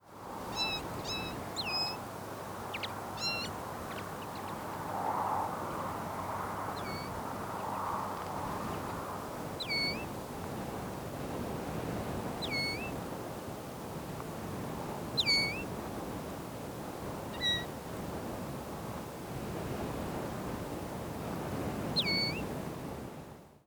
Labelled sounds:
Common Linnet (Linaria cannabina)
- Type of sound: call
- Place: Majel Belabbes, Kasserine, Tunisia
- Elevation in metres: 700
- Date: 2016-02-21 13:00